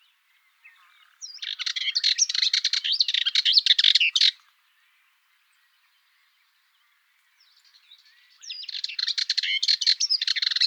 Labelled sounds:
Eastern Subalpine Warbler (Curruca cantillans)
- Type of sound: song
- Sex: male
- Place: Scansano, Provincia di Grosseto, Toscana, Italy
- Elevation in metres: 110
- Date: 2011-06-02 11:30